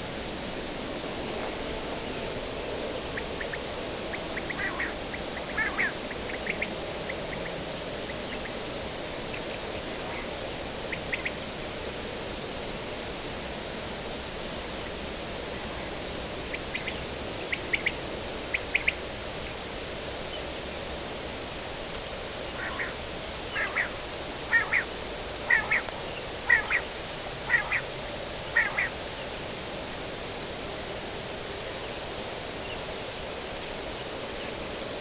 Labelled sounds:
Common Quail (Coturnix coturnix)
- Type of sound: song